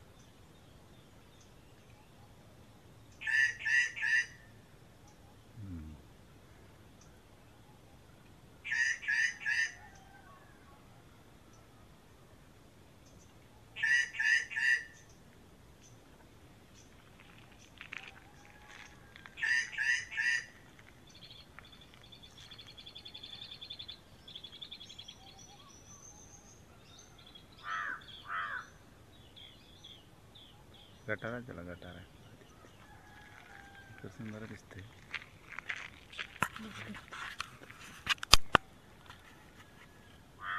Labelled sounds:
White-bellied Treepie (Dendrocitta leucogastra)
- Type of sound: call